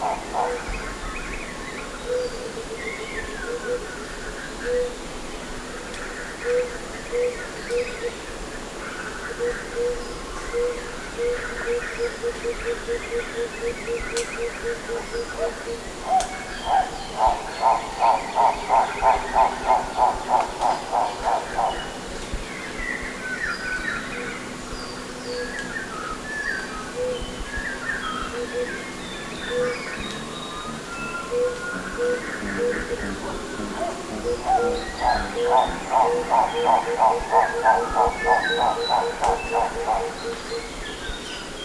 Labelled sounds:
Fischer's Turaco (Tauraco fischeri)
- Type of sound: song